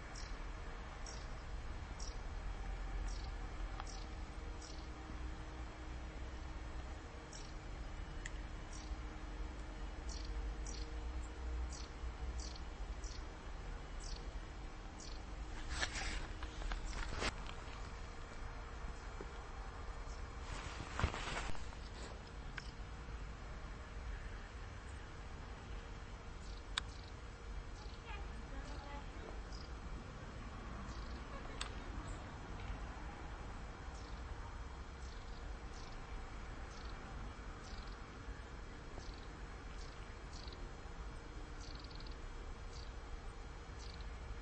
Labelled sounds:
Long-tailed Tit (Aegithalos caudatus)
- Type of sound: call